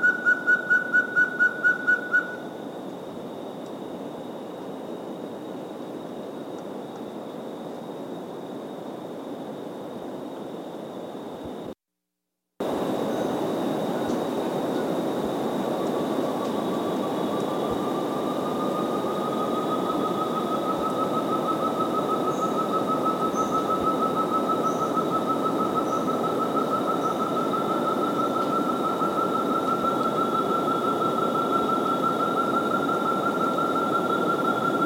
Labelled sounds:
Schwartz's Antthrush (Chamaeza turdina)
- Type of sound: song